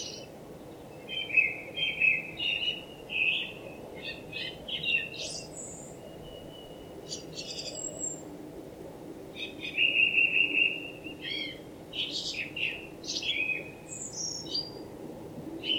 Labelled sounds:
Song Thrush (Turdus philomelos)
- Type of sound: song